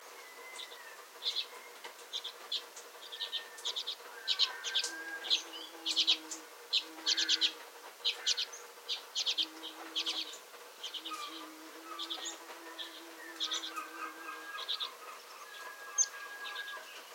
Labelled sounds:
Common Redpoll (Acanthis flammea)
- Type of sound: call, flight call
- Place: Straumsbukta SNI, Norway
- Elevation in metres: 10
- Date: 2018-08-09 05:00
- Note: Overnight recording, +10C and rain during the night. Zoom F4 and Telinga MKII stereo